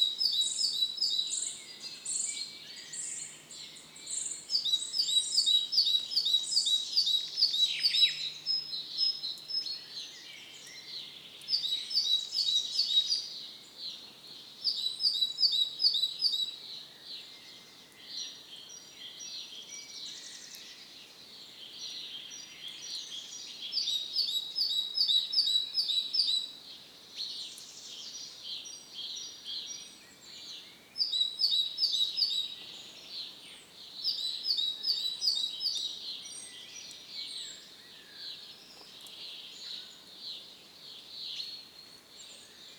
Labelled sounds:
Great Tit (Parus major)
- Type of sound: song